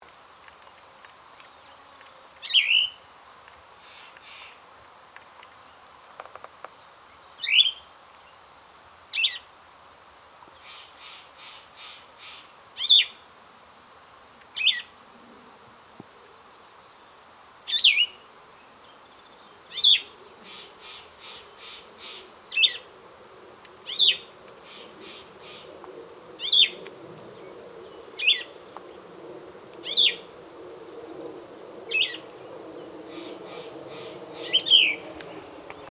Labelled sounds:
Plumbeous Vireo (Vireo plumbeus)
- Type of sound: song
- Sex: male
- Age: adult
- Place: Bridgeport, Mono County, California, United States
- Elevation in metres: 2300
- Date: 2023-07-06 08:30
- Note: About 10m away in pinyon-juniper forest